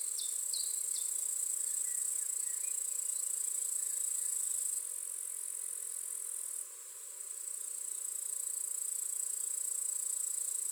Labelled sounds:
Common Chiffchaff (Phylloscopus collybita)